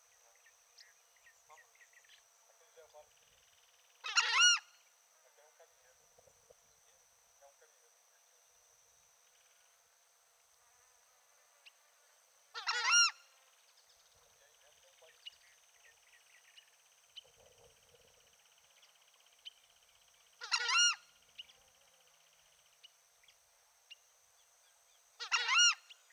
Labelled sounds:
Southern Screamer (Chauna torquata)
- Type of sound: call